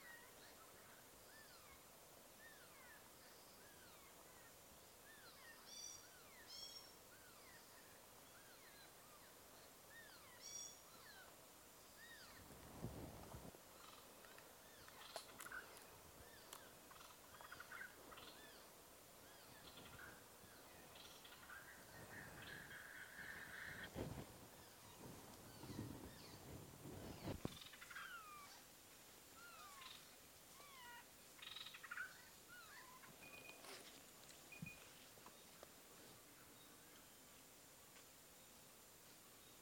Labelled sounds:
Capuchin Babbler (Turdoides atripennis)
- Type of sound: call